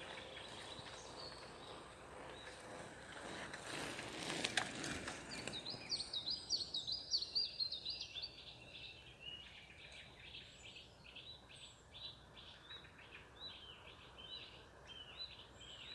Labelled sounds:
Common Chiffchaff (Phylloscopus collybita)
- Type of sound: song